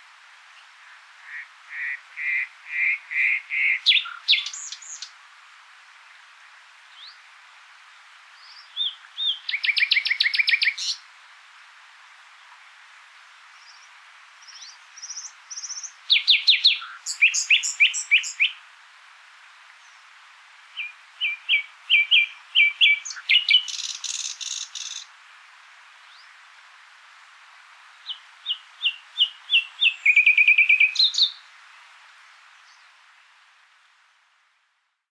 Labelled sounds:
Common Nightingale (Luscinia megarhynchos)
- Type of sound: song